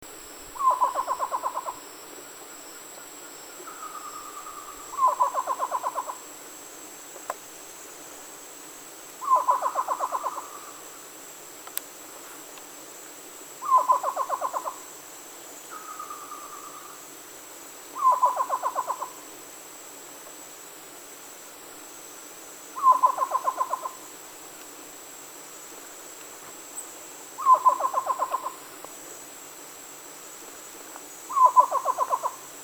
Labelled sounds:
Amazonian Antpitta (Hylopezus berlepschi)
- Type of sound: call
- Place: Purus River, Boca do Acre, State of Amazonas, Brazil
- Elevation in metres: 150
- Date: 2016-05-24 06:00
- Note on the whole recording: FCF01698 - Fonoteca Casa da Floresta